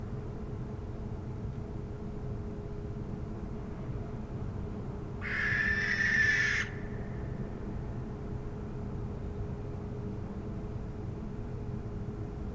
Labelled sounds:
Western Barn Owl (Tyto alba)
- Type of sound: nocturnal flight call
- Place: Ferrol (cerca de Narón), A Coruña, Galicia, Spain
- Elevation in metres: 10
- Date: 2021-11-16 02:00